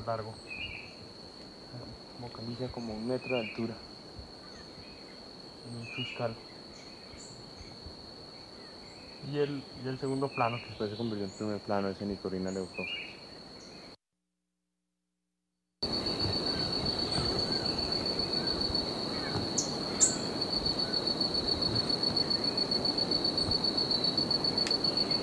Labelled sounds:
Bronzy Inca (Coeligena coeligena)